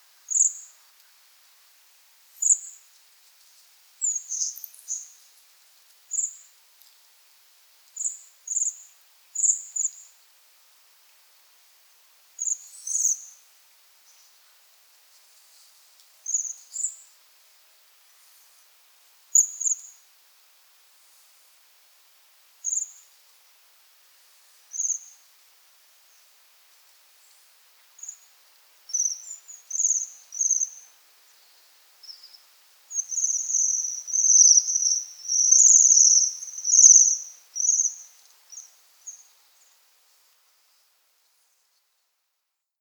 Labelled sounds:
Bohemian Waxwing (Bombycilla garrulus)